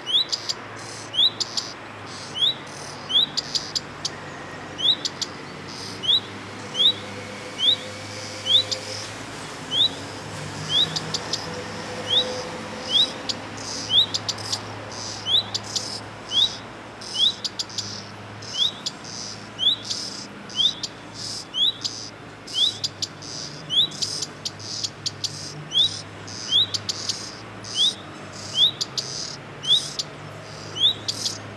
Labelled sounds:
Common Redstart (Phoenicurus phoenicurus)